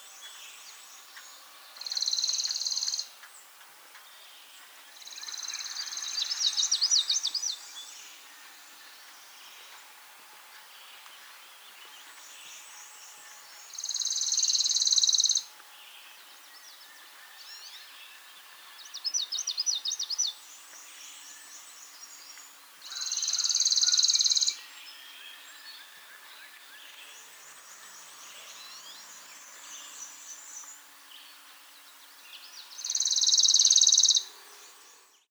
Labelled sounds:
Chipping Sparrow (Spizella passerina)
- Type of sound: song